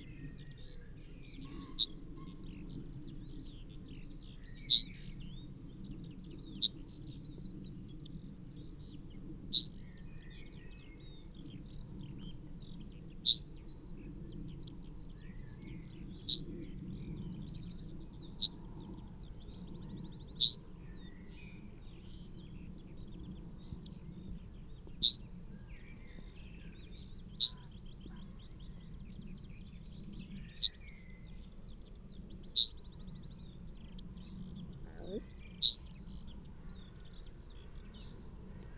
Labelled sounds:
Yellowhammer (Emberiza citrinella)
- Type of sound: call